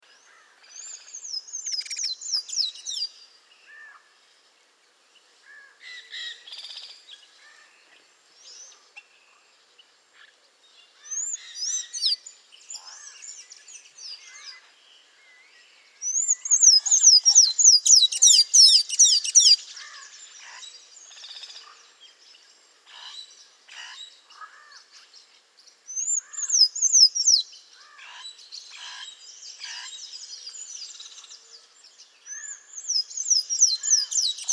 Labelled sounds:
Sayaca Tanager (Thraupis sayaca)
- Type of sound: song
- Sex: male
- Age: adult
- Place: Barba Azul Nature Reserve, Beni, Bolivia
- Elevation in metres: 150
- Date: 2021-11-15 14:53
- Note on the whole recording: in the clearing; interval shortened at 2:03 from 1536 hours, same area, could easily be different bird; subspecies ? (boliviana vs. obscura)